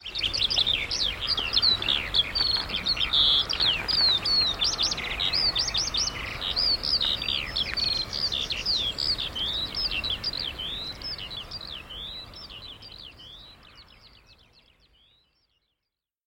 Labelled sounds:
Eurasian Skylark (Alauda arvensis)
- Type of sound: song
- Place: Berlin, Berlin, Germany
- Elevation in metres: 70
- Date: 2015-04-01 00:00